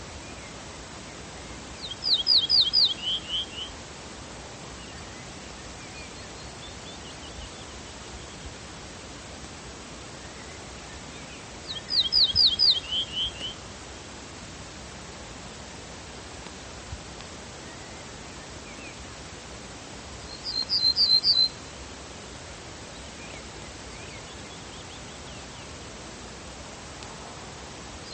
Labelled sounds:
Ortolan Bunting (Emberiza hortulana)
- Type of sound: song